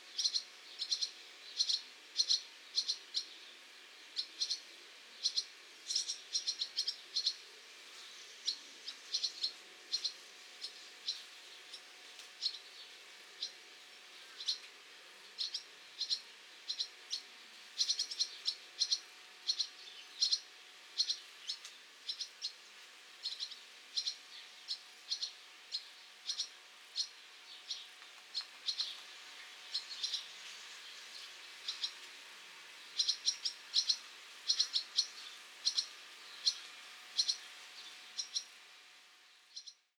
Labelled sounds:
Barn Swallow (Hirundo rustica)